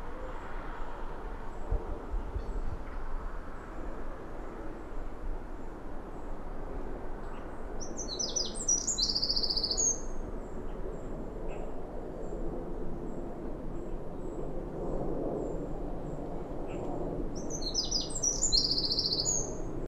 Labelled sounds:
Eurasian Wren (Troglodytes troglodytes)
- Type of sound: song